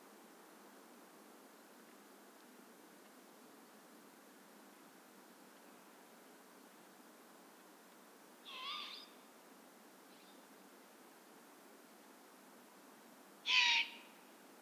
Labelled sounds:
Great Horned Owl (Bubo virginianus)